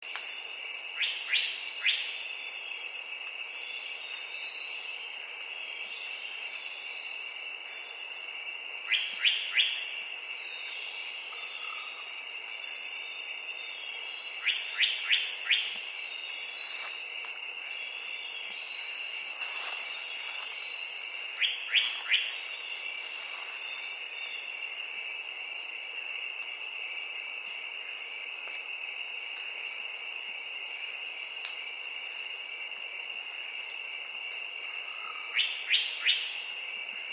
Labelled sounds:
Finsch's Rufous Thrush (Stizorhina finschi)
- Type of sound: call
- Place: Kakum Nationalpark, Ghana
- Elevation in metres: 100
- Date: 2010-04-09